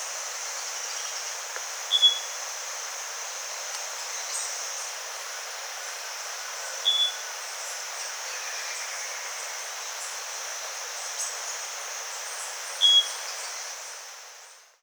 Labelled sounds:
Fiery-capped Manakin (Machaeropterus pyrocephalus)
- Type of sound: song